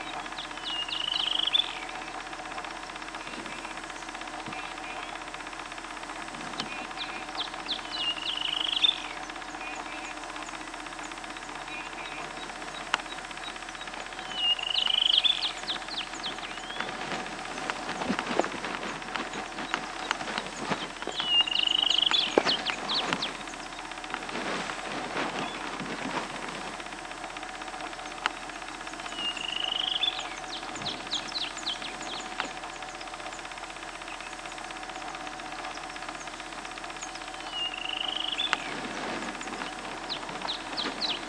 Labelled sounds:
African Rock Pipit (Anthus crenatus)